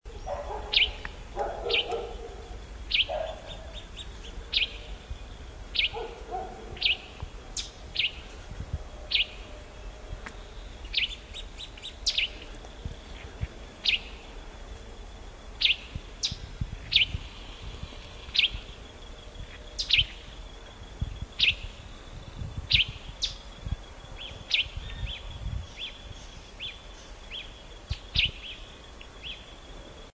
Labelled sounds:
Red Tanager (Piranga flava)
- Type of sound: call
- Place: Taquaril - Petrópolis - RJ, Brazil
- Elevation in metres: 1000
- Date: 2006-09-27 11:00